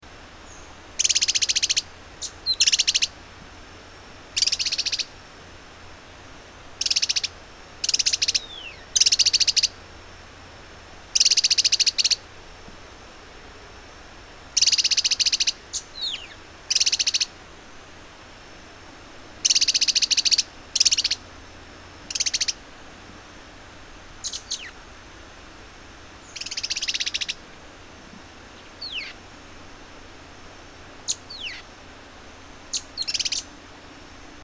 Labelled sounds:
Spot-winged Antbird (Myrmelastes leucostigma)
- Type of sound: call
- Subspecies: subplumbeus
- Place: Mirador de Lumbaqui, Sucumbios, Ecuador
- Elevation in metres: 880
- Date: 2011-07-25 10:00
- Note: natural vocalization; calls from one of a pair, not sure if the male or female was giving these calls